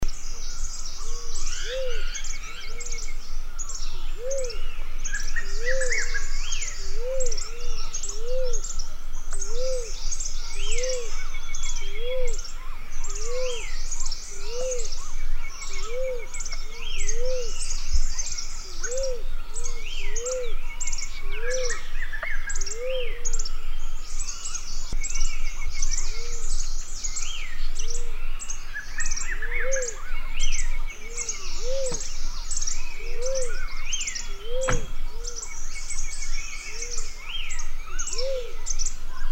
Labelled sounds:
Barred Cuckoo-Dove (Macropygia unchall)
- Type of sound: call
- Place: Eaglenest Wildlife Sanctuary, Arunachal Pradesh, India
- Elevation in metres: 2100
- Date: 2011-04-23 06:25